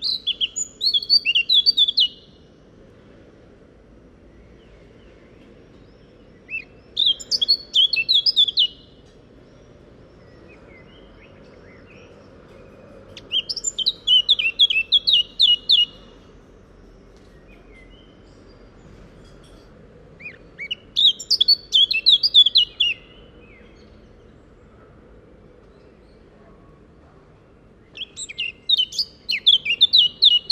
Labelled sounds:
Eurasian Blackcap (Sylvia atricapilla)
- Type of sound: song